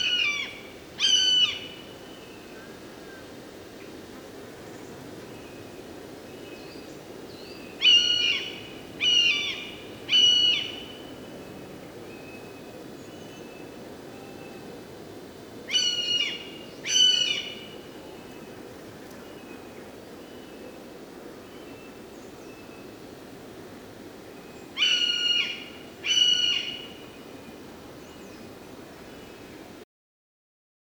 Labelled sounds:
Common Buzzard (Buteo buteo)
- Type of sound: flight call